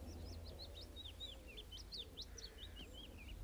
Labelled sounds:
Willow Warbler (Phylloscopus trochilus)
- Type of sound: song
- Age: adult
- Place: Newburgh, Aberdeenshire, Scotland, United Kingdom
- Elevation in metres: 10
- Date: 2023-06-28 08:00
- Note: 'Variant' song from bird in bushes in dunes